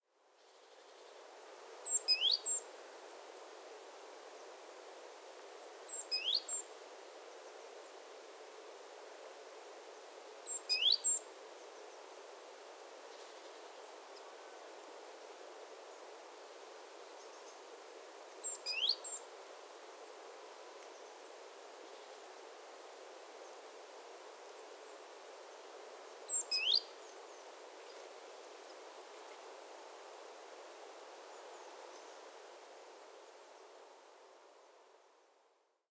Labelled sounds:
Great Tit (Parus major)
- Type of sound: call
- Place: Naturpark Stromberg-Heuchelberg, Baden-Württemberg, Germany
- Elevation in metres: 400
- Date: 2016-01-22